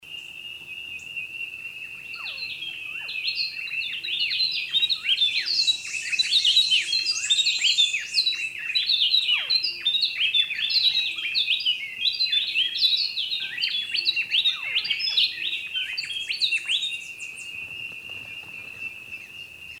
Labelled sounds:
Hermit Wood Wren (Henicorhina anachoreta)
- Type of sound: song
- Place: Magdalena: San Lorenzo ridge, Sierra Nevada de Santa Marta, Colombia
- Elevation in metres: 2325
- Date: 2007-02-13 06:11
- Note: Humid forest. Krabbe (2008) cut 9. Tape reference: B 190-193